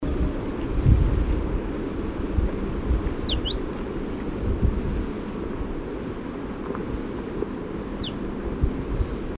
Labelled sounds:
Red-hooded Tanager (Piranga rubriceps)
- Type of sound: call
- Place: Loja: Cajanuma, Ecuador
- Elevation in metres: 2700
- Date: 1991-12-10